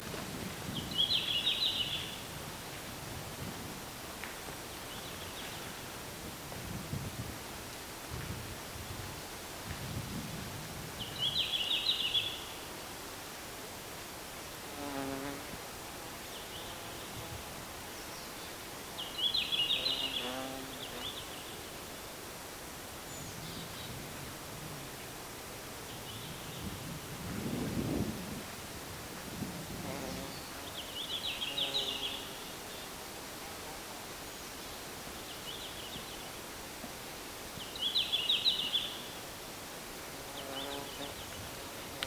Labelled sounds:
Red-flanked Bluetail (Tarsiger cyanurus)
- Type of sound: song
- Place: Road junction near Kivijarvi, Kuhmo, Kehys-Kainuu, Kainuu, Finland
- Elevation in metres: 260
- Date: 2014-06-29 13:11
- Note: Natural vocalizations by two red-flanked bluetails in a boreal forest with spruce, pine, birch, and beech. The mic was pointed at the closer bird, which was singing from high in a spruce and recorded at a distance of about 50 meters. The location is an established spot for this species. Equipment: Olympus LS-10S with a Sennheiser MKE-400 microphone. Modifications to the file: cropped and amplified by 10 dB